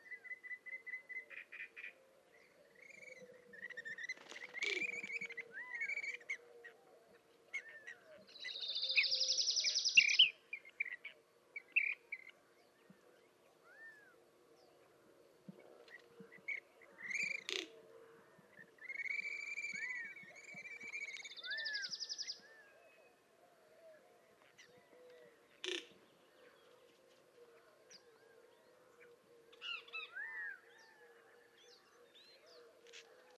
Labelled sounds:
Greater Roadrunner (Geococcyx californianus)
- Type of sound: bill rattle